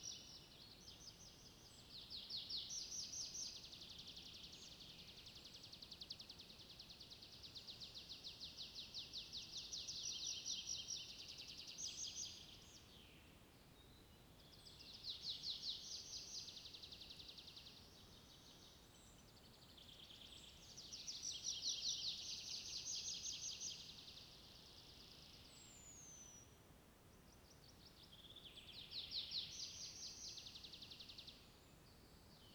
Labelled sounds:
Tree Pipit (Anthus trivialis)
- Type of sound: song